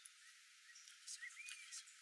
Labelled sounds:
Black Hawk-Eagle (Spizaetus tyrannus)
- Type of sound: song
- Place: Santa Cecilia, Serrania de San Lucas, Colombia
- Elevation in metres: 1600
- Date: 2010-01-10 14:00